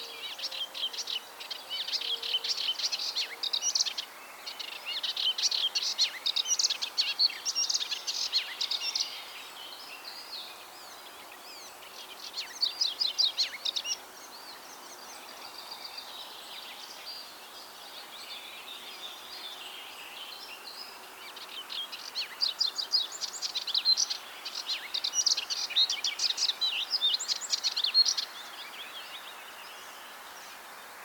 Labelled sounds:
Melodious Warbler (Hippolais polyglotta)
- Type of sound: song
- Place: Brecht, Antwerpen, Vlaanderen, Belgium
- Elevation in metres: 20
- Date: 2018-05-27 07:00